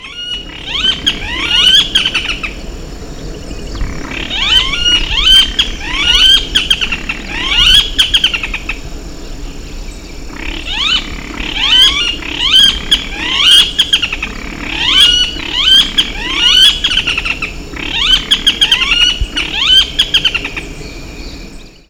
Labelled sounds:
Blackish Rail (Pardirallus nigricans)
- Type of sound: call, song
- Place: Fazenda Montanhas do Japí, Serra do Japí, Jundiai, São Paulo State, Brazil
- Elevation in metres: 900
- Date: 2007-09-27 09:00